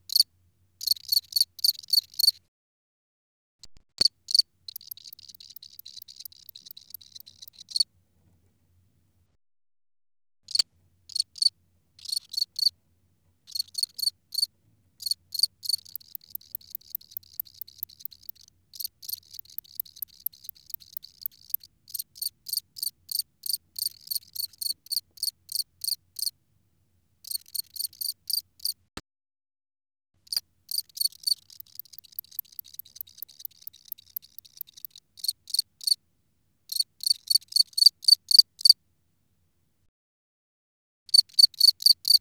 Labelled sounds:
Field Cricket (Gryllus campestris)
- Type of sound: courtship song